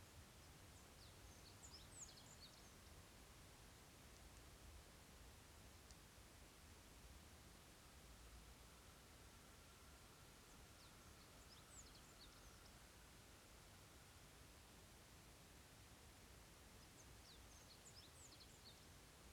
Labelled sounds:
Godlewski's Bunting (Emberiza godlewskii)
- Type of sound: song
- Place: Longyang Gorge, Hainan Tibetan Autonomous Prefecture, Qinghai, China
- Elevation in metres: 2700
- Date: 2022-07-24 8:32